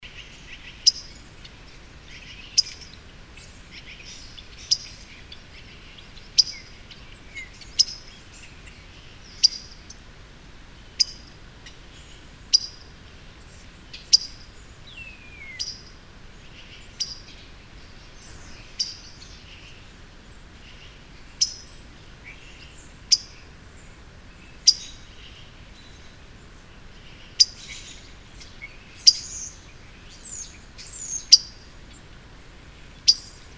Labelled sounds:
Northern Waterthrush (Parkesia noveboracensis)
- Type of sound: call
- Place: Malheur NWR headquarters, Harney Co., OR, United States
- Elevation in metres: 1267
- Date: 2009-09-15 8:45
- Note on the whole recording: Recorded at very close range, thus the slight clipping on a few of the latter calls